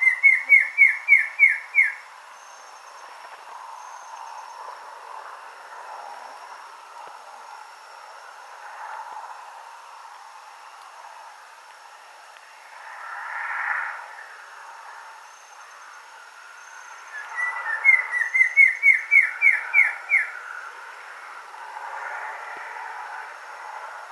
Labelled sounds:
White-browed Antpitta (Hylopezus ochroleucus)
- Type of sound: call